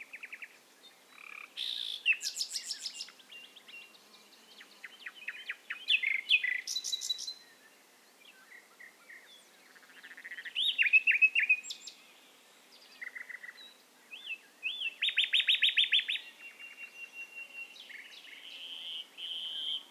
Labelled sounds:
Common Nightingale (Luscinia megarhynchos)
- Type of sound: song